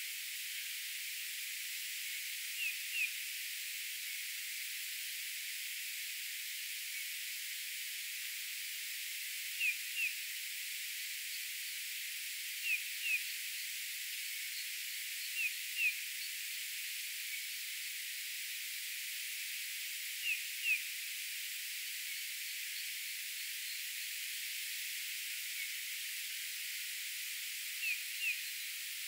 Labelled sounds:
Eurasian Bullfinch (Pyrrhula pyrrhula)